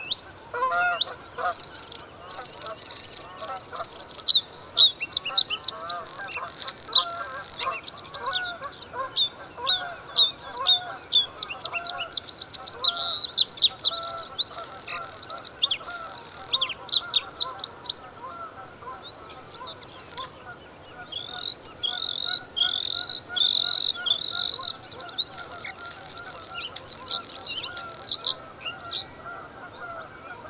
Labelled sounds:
Bluethroat (Luscinia svecica)
- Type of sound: song
- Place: Kalmthout, Antwerpen, Vlaanderen, Belgium
- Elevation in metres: 20
- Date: 2020-03-16 00:00